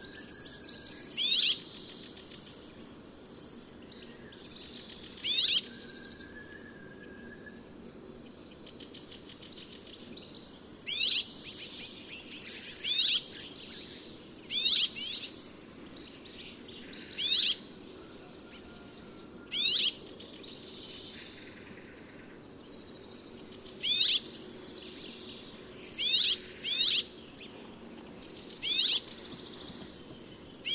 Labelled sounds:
Rock Sparrow (Petronia petronia)
- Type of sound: song